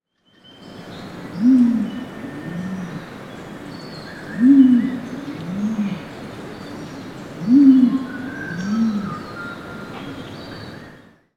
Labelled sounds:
White-headed Pigeon (Columba leucomela)
- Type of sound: call
- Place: Nightcap National Park (near Nightcap), New South Wales, Australia
- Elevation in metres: 460
- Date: 2015-05-29 07:00